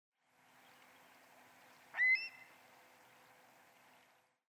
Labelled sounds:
Long-billed Curlew (Numenius americanus)
- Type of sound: flight call
- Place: J Street Marina, Chula Vista, San Diego Co, California, United States
- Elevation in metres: 0
- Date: 2012-12-02 06:24